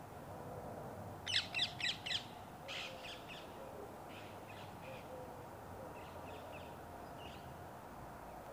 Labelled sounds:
Rose-ringed Parakeet (Psittacula krameri)
- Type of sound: flight call
- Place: IJsselstein, IJsselstein, Utrecht, Netherlands
- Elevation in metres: 0
- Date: 2020-05-19 06:29